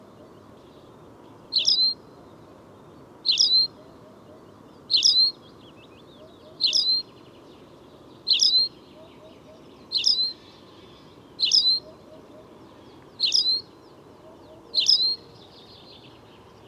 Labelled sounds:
Tawny Pipit (Anthus campestris)
- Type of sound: song
- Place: Kadaga, Ādažu pagasts, Latvia
- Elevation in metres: 10
- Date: 2008-05-17 08:02
- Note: Sings in flight